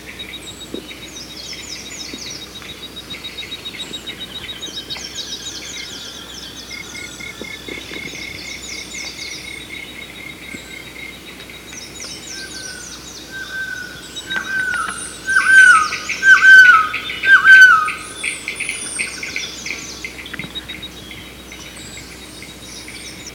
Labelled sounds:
Golden-headed Quetzal (Pharomachrus auriceps)
- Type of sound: song